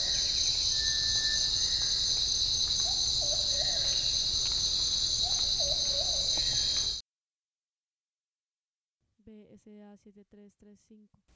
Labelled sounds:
Cinereous Tinamou (Crypturellus cinereus)
- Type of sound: song